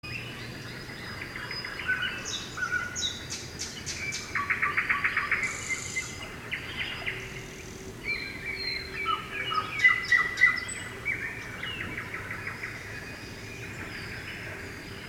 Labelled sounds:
Thrush Nightingale (Luscinia luscinia)
- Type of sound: song
- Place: Kokshamary, Zvenigovsky District, Mari El Republic, Russian Federation
- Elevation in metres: 50
- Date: 2021-05-11 05:30